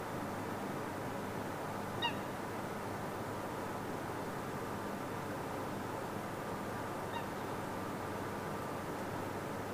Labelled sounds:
Eurasian Coot (Fulica atra)
- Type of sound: nocturnal flight call
- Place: Montpellier, Hérault, Occitanie, France
- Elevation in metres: 40
- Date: 2021-04-23 02:00